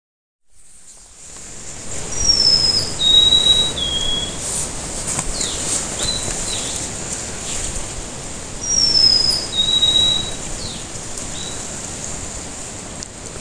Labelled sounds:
Buff-breasted Mountain Tanager (Dubusia taeniata)
- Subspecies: taeniata
- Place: Tenerife, Valle del Cauca, Colombia
- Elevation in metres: 2800
- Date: 2020-12-03 07:00